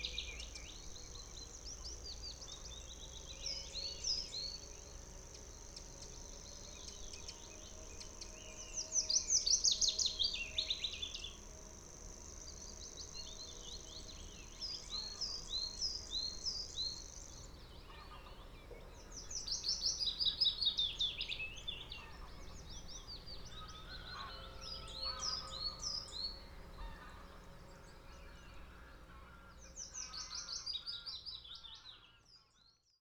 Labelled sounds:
Common Grasshopper Warbler (Locustella naevia)
- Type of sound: song